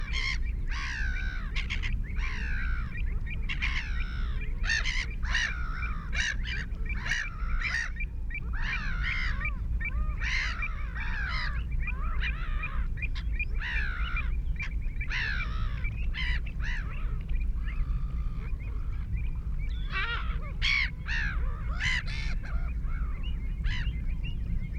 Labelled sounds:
Black-headed Gull (Chroicocephalus ridibundus)
- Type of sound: call
- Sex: female, male
- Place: Suffolk Coastal District (near Gedgrave), Suffolk, England, United Kingdom
- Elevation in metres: 0
- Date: 2000-04-23 06:10
- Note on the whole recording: Black-headed gull colony calls soundscape ... RSPB Havergate Island ... Belpers Lagoon ... not filtered ... parabolic